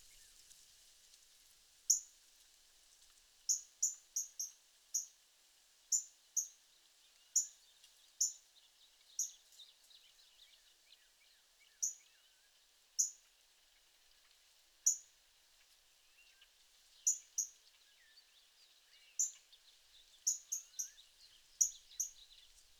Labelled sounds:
Northern Cardinal (Cardinalis cardinalis)
- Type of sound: call